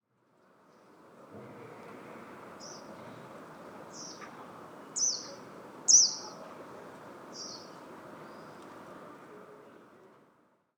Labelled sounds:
Swinhoe's White-eye (Zosterops simplex)
- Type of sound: call, flight call
- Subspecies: simplex
- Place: Tianlin Community, Shanghai, China
- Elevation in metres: 10
- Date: 2022-11-16 11:29